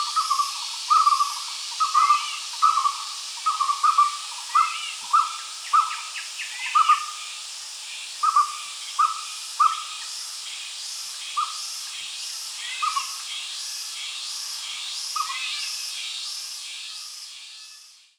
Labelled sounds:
Moustached Barbet (Psilopogon incognitus)
- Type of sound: song
- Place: Tambon Hin Tung, Amphoe Mueang Nakhon Nayok, Chang Wat Nakhon Nayok, Thailand
- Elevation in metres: 750
- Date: 2019-03-21 10:30